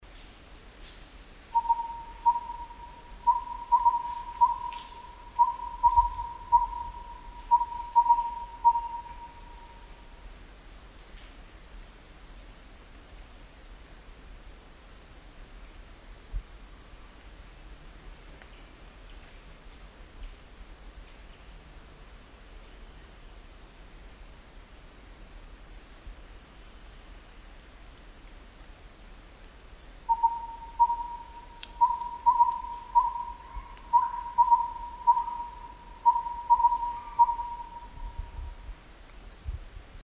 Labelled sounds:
Collared Owlet (Taenioptynx brodiei)
- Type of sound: song
- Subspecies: brodiei
- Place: Na Hin Village, Khammouane Province, Laos
- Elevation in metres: 650
- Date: 2009-12-09 12:36